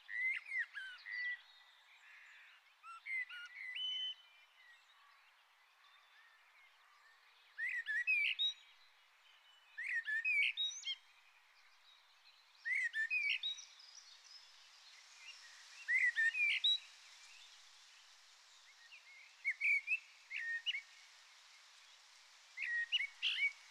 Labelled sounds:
Common Blackbird (Turdus merula)
- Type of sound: song